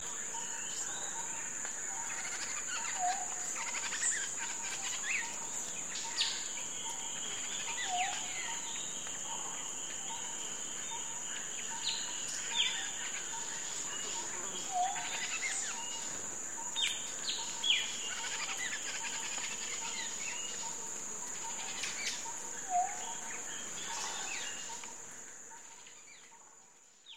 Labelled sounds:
Icterine Greenbul (Phyllastrephus icterinus)
- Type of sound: song
- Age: adult
- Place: Mont Tonkoui (upper area), Man, Montagnes District, Ivory Coast
- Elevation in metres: 1100
- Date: 2020-01-11 12:30
- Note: Within a mixed-species flock